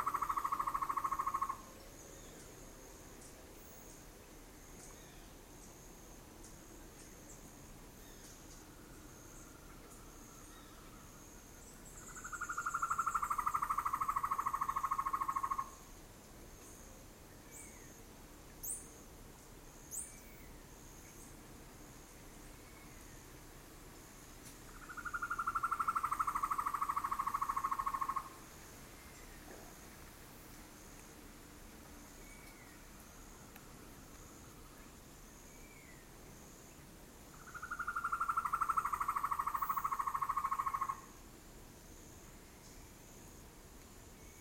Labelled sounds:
Masked Antpitta (Hylopezus auricularis)
- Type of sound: song